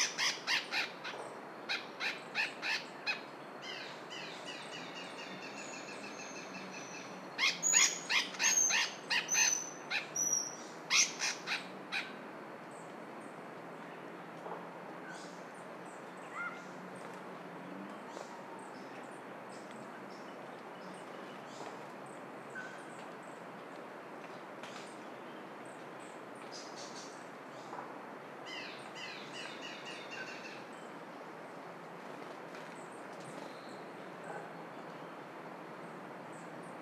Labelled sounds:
Grey-hooded Flycatcher (Mionectes rufiventris)
- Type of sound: song